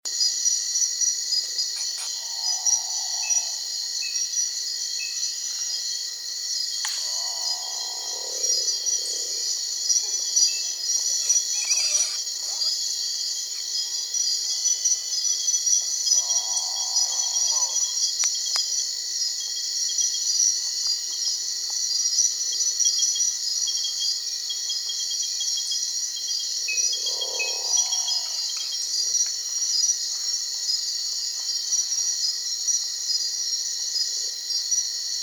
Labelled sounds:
Great Potoo (Nyctibius grandis)
- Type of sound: song
- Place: SE of Puerto Viejo, Heredia, Costa Rica
- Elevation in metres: 60
- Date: 2001-04-03 22:15